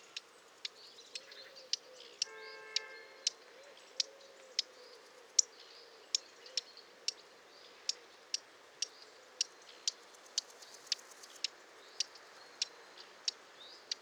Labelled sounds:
Common Grasshopper Warbler (Locustella naevia)